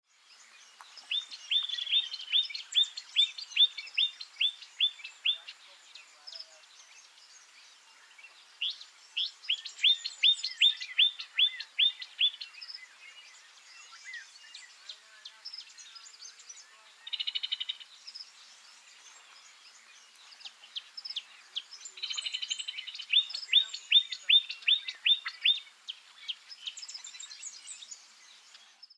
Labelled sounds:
Red-faced Cisticola (Cisticola erythrops)
- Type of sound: song
- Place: Queen Elizabeth National Park, Bushenyi, Western Region, Uganda
- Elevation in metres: 950
- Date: 2015-03-04 06:20
- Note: Habitat: garden, shrubland